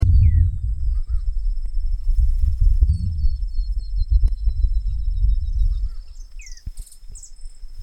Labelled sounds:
Large Elaenia (Elaenia spectabilis)
- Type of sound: call
- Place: Reserva Privada de Uso Múltiple Isleta Linda, Argentina
- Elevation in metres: 70
- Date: 2019-12-03 19:00